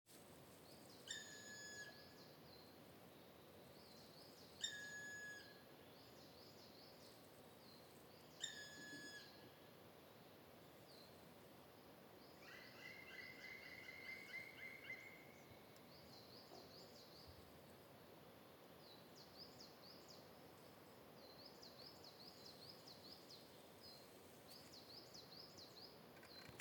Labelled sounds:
Black Woodpecker (Dryocopus martius)
- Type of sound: call, duet, song
- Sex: female, male
- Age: adult
- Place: Sila National Park, Province of Cosenza, Calabria, Italy
- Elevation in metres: 1600
- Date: 2023-03-16 13:44
- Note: sp./glc (cal m/song f)